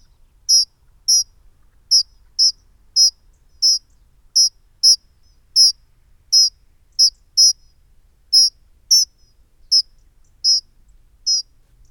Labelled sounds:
Dunnock (Prunella modularis)
- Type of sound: call